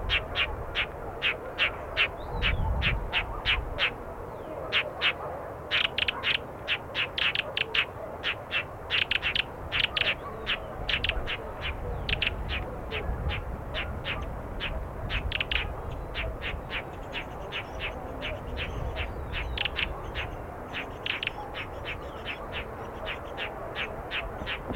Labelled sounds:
Apolinar's Wren (Cistothorus apolinari)
- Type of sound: call